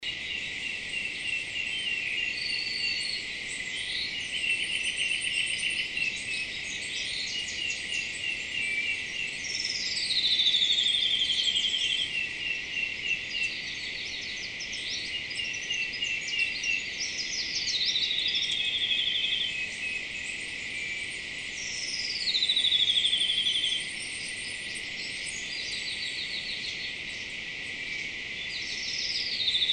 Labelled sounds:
Peruvian Wren (Cinnycerthia peruana)
- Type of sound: song
- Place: Concepcion, About two km from Apalla Village Junín, Peru
- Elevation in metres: 2300
- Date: 2011-01-09 09:00
- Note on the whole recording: The bird call has been amplified by 10 dB and river sound has been reduced by 10 dB. There are many other species in the recording that I do not know. Main bird is with faint trill staring at higher frequency and turning into a loud trill at lower frequency. See the discussion forum